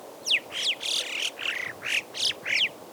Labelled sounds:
Alpine Chough (Pyrrhocorax graculus)
- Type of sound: alarm call, flight call
- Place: Cogne, Valle d'Aosta, Valle d'Aosta, Italy
- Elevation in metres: 2300
- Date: 2019-09-09 15:00
- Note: Bird calling in flight above summer pastures. Background noises: nearby mountain stream Distance: <10m Equipment: Tascam DR-100mkIII + Sennheiser ME66/K6 + Rycote Super Softie Edits: -6dB high-pass filter at 2000Hz